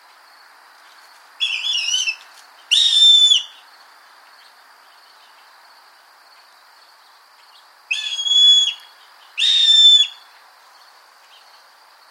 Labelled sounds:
Swainson's Hawk (Buteo swainsoni)
- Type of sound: call
- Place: Boulder, Boulder County, Colorado, United States
- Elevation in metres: 1600
- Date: 2015-08-29 07:09